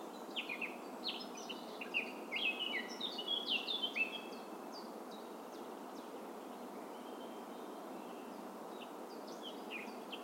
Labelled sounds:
Eurasian Blackcap (Sylvia atricapilla)
- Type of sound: song